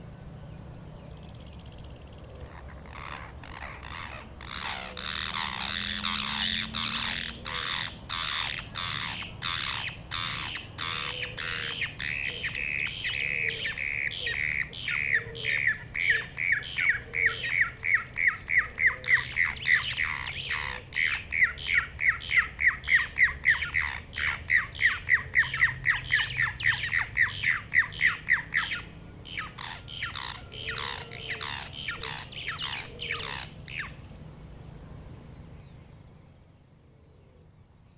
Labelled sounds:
Brown Cacholote (Pseudoseisura lophotes)
- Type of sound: song
- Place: Mina Clavero, Córdoba, Argentina
- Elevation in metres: 900
- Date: 2021-10-10 07:00
- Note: Pareja cantando en los bosques ribereños al Arroyo de los Sauces. Ambiente ribereño combinado con bosques xerófilos secundarios del Chaco Seco (Salix babylonica, Acacia caven, Geoffroea decorticans, Prosopis spp, etc)